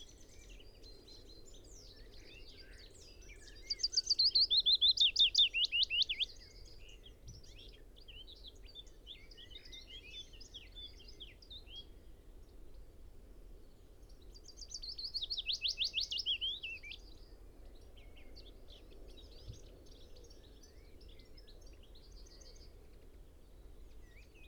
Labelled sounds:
Willow Warbler (Phylloscopus trochilus)
- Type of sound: song